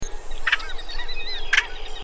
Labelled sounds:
Yellow-headed Blackbird (Xanthocephalus xanthocephalus)
- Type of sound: flight call
- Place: 3 km south of Fishing Lake, SK, Canada
- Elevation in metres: 3
- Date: 2013-05-19 07:26